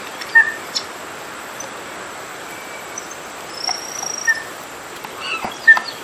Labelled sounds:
Great Grebe (Podiceps major)
- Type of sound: alarm call
- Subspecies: major
- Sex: female
- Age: adult
- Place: Rio Grande, Rio Grande do Sul, Brazil
- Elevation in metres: 10
- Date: 2021-11-11 9:44